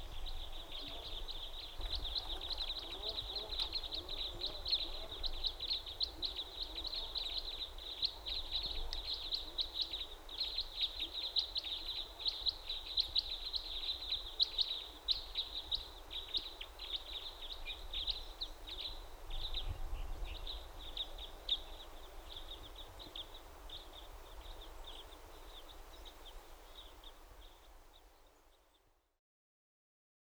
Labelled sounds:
Red Crossbill (Loxia curvirostra)